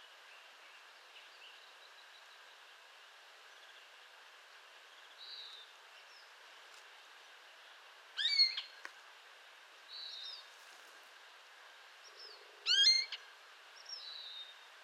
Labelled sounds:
Eared Quetzal (Euptilotis neoxenus)